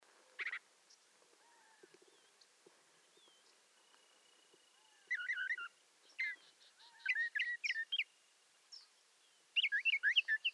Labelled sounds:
Northern Mockingbird (Mimus polyglottos)
- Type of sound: song
- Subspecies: polyglottos
- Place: Papago Well, Cabeza Prieta NWR, United States
- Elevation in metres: 200
- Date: 2019-02-26 08:22